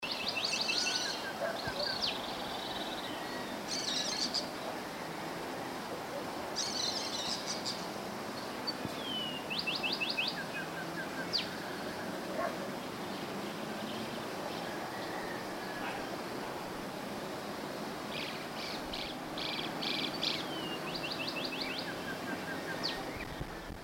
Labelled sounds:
Banded Wren (Thryophilus pleurostictus)
- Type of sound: song
- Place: Chinandega, Chinandega, Nicaragua
- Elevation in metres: 60
- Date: 2015-08-22 06:00